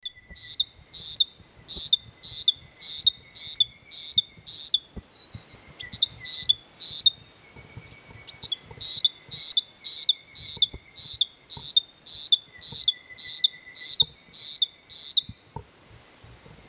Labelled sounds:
Russet Bush Warbler (Locustella mandelli)
- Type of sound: song
- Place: Watertank Trail, Tam Dao, Vietnam
- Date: 2013-03-08 00:00